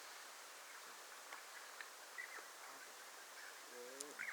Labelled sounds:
Altai Snowcock (Tetraogallus altaicus)
- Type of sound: song
- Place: Chandmani, Khovd, Mongolia
- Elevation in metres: 3000
- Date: 2022-08-27 10:00